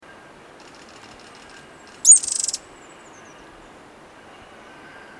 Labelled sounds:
Juan Fernandez Firecrown (Sephanoides fernandensis)
- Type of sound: call
- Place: Juan Fernández, Valparaiso, Región de Valparaíso, Chile
- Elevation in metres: 460
- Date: 2016-11-20 10:30